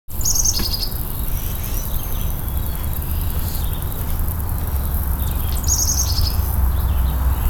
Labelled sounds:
Carolina Chickadee (Poecile carolinensis)
- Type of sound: call
- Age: adult
- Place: Milldale, Warren County, Virginia, United States
- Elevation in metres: 180
- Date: 2023-05-11 09:45